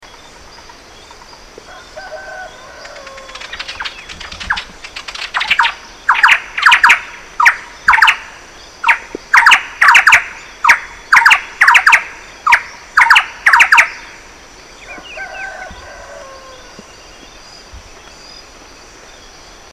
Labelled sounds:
Thrush-like Wren (Campylorhynchus turdinus)
- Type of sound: song
- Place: Novo Repartimento, Pará, Brazil
- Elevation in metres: 90
- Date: 2015-01-17 07:00